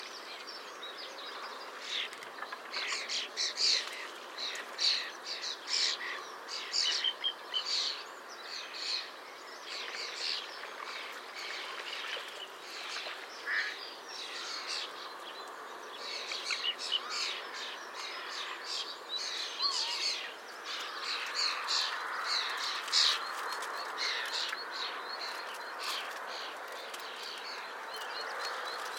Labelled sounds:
Common Starling (Sturnus vulgaris)
- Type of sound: call
- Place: Zone d'immersion de Willemeau, Tournai, Hainaut, Wallonie, Belgium
- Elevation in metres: 40
- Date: 2021-06-10 07:15